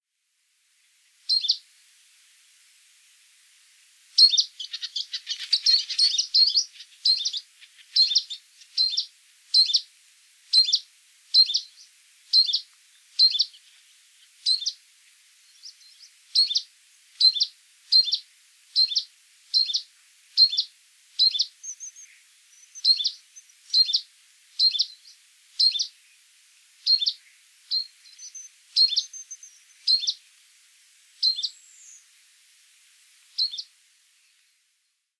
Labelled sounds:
Hume's Leaf Warbler (Phylloscopus humei)
- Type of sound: call, several calls while in territorial conflict with other bird
- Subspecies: humei
- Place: Ili-Alatau national park, Almaty province, Kazakhstan
- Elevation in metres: 2750
- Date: 2014-05-18 05:30